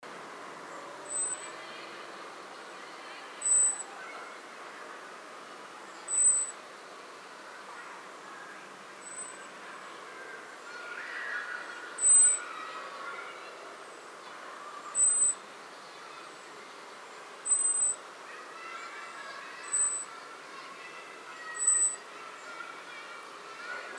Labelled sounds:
Common Blackbird (Turdus merula)
- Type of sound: alarm call
- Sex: male
- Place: Warszawa (near Warsaw), Warszawa, Masovian Voivodeship, Poland
- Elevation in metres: 80
- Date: 2013-05-08 15:26
- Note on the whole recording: On flying over female Sparrowhawk, relative distance 3m; Please compare with: XC132627 ; XC75819